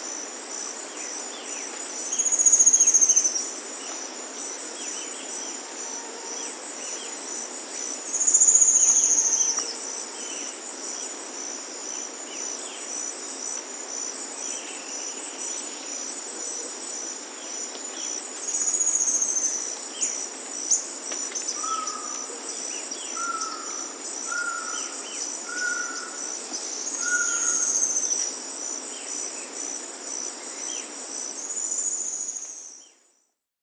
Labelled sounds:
Rufous-backed Stipplethroat (Epinecrophylla haematonota)
- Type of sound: song